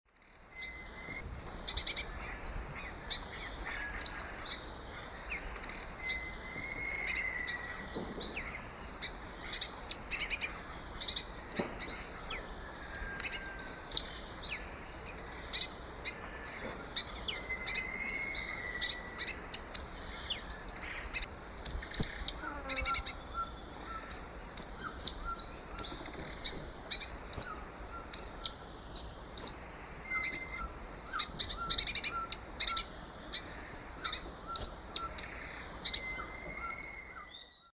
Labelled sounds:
White-vented Euphonia (Euphonia minuta)
- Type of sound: song
- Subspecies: minuta
- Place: Sucumbíos: 'La Selva Jungle Lodge', n bank Río Napo, Ecuador
- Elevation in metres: 220